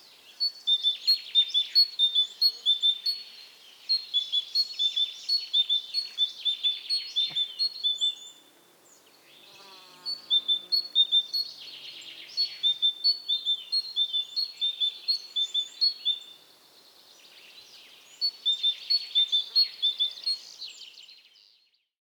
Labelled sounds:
Great Tit (Parus major)
- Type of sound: song